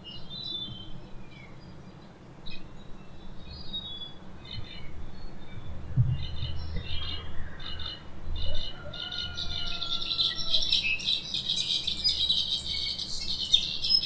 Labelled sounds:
Brown-backed Solitaire (Myadestes occidentalis)
- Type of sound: song